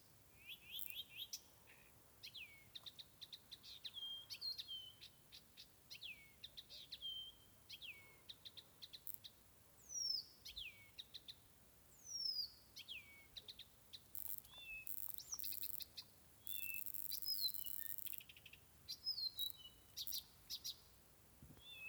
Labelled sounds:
Blyth's Reed Warbler (Acrocephalus dumetorum)
- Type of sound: song